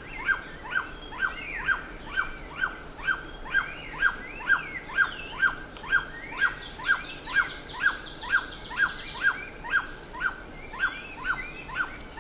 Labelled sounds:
Andean Guan (Penelope montagnii)
- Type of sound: call